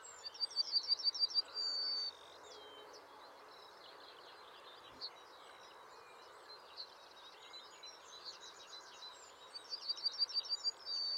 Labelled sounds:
Yellowhammer (Emberiza citrinella)